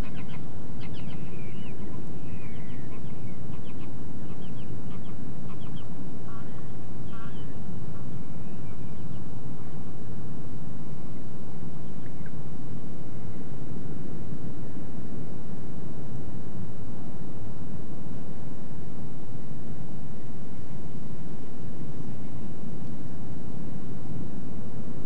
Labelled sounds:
Greylag Goose (Anser anser)
- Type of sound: nocturnal flight call